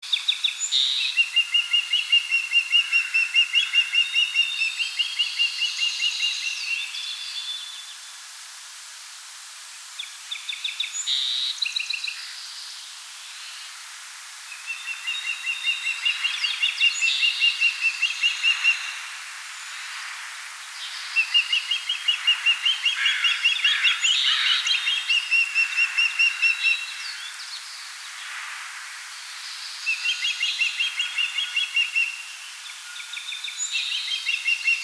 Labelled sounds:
Western Osprey (Pandion haliaetus)
- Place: Kelley Point Park, North Portland, Multnomah County, Oregon, United States
- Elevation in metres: 10
- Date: 2020-04-10 11:46